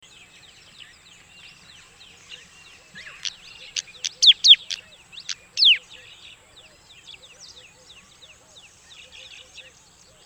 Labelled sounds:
Red-winged Warbler (Heliolais erythropterus)
- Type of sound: song
- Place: Gambela, Dembidolo Road, Ethiopia
- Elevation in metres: 550
- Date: 2014-12-15 07:30